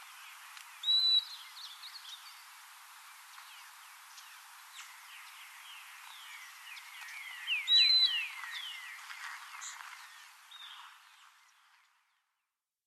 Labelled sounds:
Southern Beardless Tyrannulet (Camptostoma obsoletum)
- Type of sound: call
- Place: Caraça Sanctuary Private Reserve, Catas Altas, Minas Gerais, Brazil
- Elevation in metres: 1300
- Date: 2016-09-22 07:00